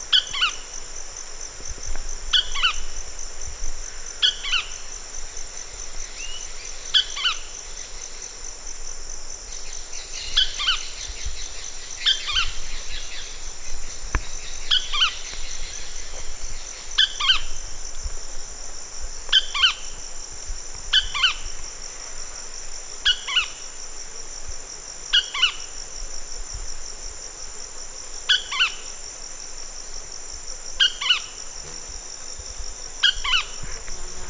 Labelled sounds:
Ruddy Spinetail (Synallaxis rutilans)
- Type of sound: song